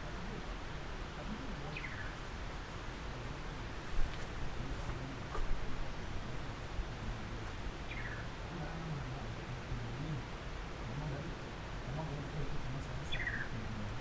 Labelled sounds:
Rwenzori Turaco (Gallirex johnstoni)
- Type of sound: song
- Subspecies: johnstoni
- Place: Rwenzori Mountains, Western Region, Uganda
- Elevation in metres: 3170
- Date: 2023-06-28 15:30